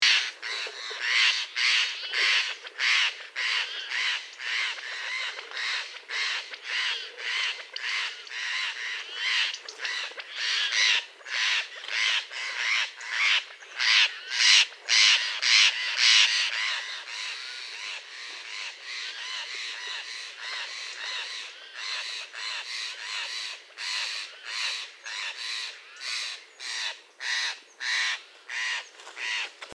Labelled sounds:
Steller's Jay (Cyanocitta stelleri)
- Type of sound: call
- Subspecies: carbonacea
- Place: Chew's Ridge, Monterey Co., California, United States
- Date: 2009-01-12 08:50